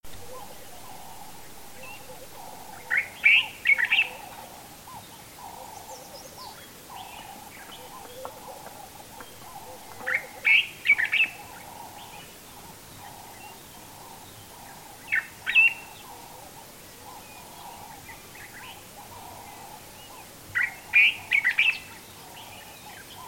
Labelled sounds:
African Red-eyed Bulbul (Pycnonotus nigricans)
- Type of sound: song
- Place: Central Karoo DC, Central Karoo DC, Western Cape, South Africa
- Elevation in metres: 1100
- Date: 2015-10-16 07:30
- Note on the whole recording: Bird recorded singing in the dawn chorus in Acacia thicket in the central Karoo